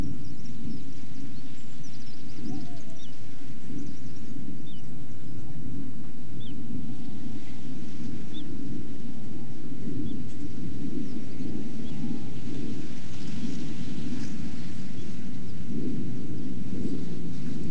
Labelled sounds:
Little Ringed Plover (Charadrius dubius)
- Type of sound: flight call
- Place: Carne, Wexford, County Wexford, Ireland
- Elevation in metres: 0
- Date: 2022-07-25 07:30